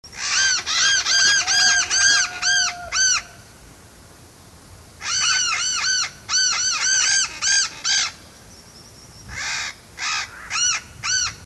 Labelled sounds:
Blue-crowned Parakeet (Thectocercus acuticaudatus)
- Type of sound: call
- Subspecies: neumanni
- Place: Cochabamba: Cochabamba City, Bolivia
- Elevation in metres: 2600
- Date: 1997-10-24 12:00
- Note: A perched flock. Near the city. Ref: NK CLXVIIA 522-525, 538-560